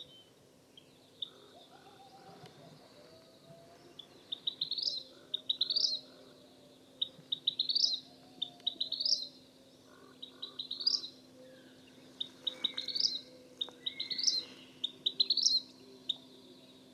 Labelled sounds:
Vermilion Flycatcher (Pyrocephalus obscurus)
- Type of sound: dawn song